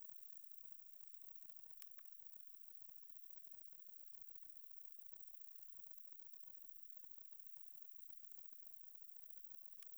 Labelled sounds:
Long-winged Conehead (Conocephalus fuscus)
- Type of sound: calling song
- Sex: male
- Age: adult
- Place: Grand Est, Vosges, Épinal, Plombières-les-Bains, France
- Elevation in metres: 548
- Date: 2022-07-24